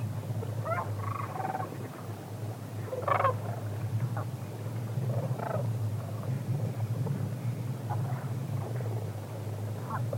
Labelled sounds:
Sandhill Crane (Antigone canadensis)
- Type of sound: call